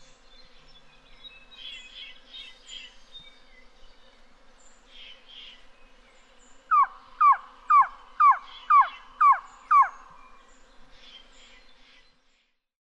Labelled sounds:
Mountain Trogon (Trogon mexicanus)
- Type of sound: song